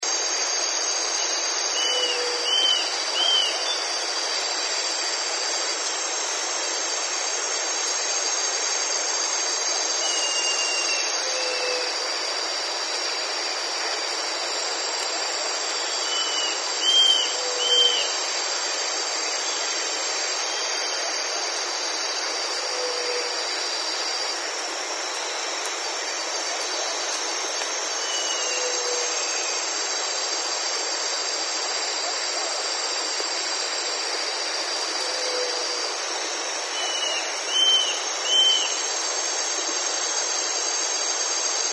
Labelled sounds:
Pale-faced Bare-eye (Phlegopsis borbae)
- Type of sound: call, song
- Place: PN da Amazônia, PA, Brazil
- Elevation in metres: 90
- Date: 2010-10-03 08:46
- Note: RTP, song and calls from male. One of five individuals present at an antswarm